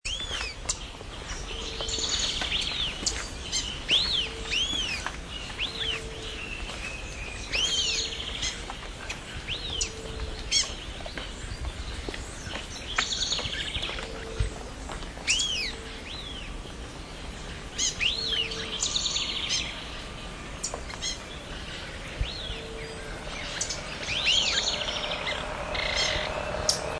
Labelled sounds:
Long-tailed Tyrant (Colonia colonus)
- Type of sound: call
- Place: Caminho do Ouro - Paraty - RJ, Brazil
- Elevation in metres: 400
- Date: 2006-09-22 10:30